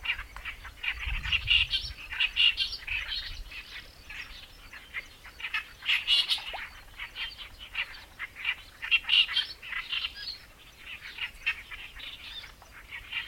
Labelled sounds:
Clamorous Reed Warbler (Acrocephalus stentoreus)
- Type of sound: song